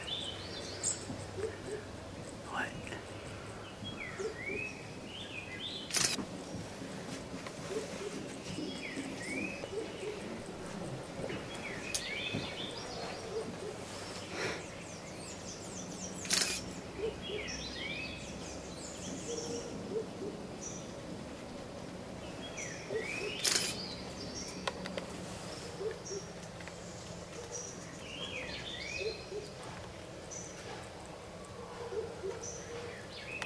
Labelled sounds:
Lesson's Motmot (Momotus lessonii)
- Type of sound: song